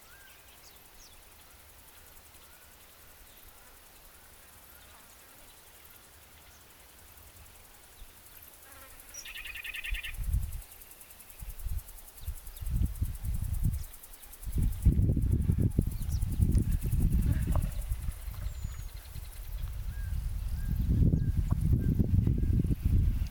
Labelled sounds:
Ashy Tit (Melaniparus cinerascens)
- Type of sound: call